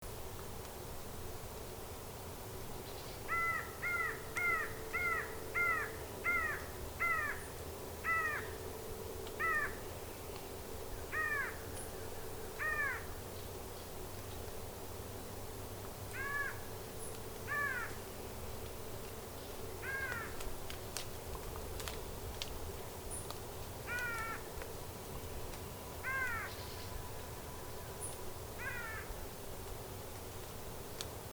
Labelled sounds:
Variable Antshrike (Thamnophilus caerulescens)
- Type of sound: call
- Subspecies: gilvigaster
- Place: Monte Alegre, Telêmaco Borba, Paraná, Brazil
- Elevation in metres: 850
- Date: 2013-07-10 07:00
- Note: FCF0914 - Fonoteca Casa da Floresta